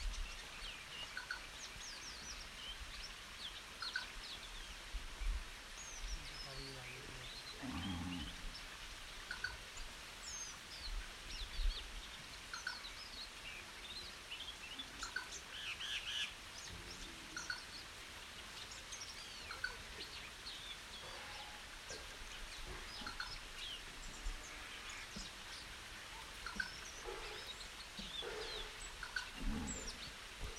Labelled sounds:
Rufous Treepie (Dendrocitta vagabunda)
- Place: Dhari, Nainital, Uttarakhand, India
- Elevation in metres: 2400
- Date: 2020-03-15 05:45
- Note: Recorded in woodland